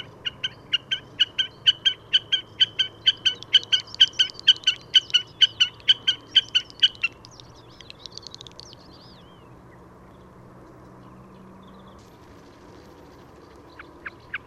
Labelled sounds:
Great Snipe (Gallinago media)
- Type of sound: song
- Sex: male
- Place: kirkestien, tryggevælde ådal, Stevns, Denmark
- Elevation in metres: 0
- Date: 2015-05-10 22:00